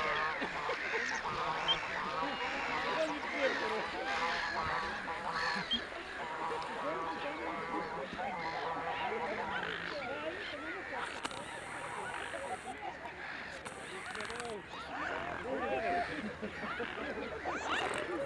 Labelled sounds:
Mute Swan (Cygnus olor)
- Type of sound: call